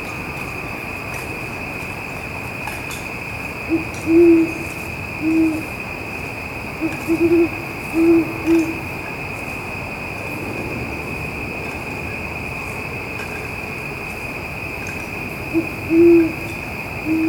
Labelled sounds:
Great Horned Owl (Bubo virginianus)
- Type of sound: call